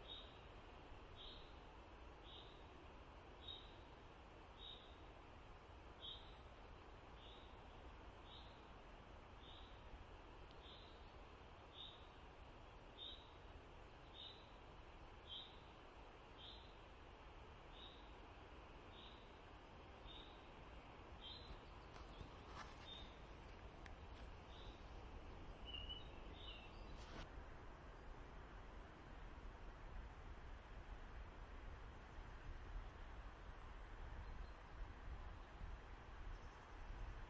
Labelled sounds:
Common Chaffinch (Fringilla coelebs)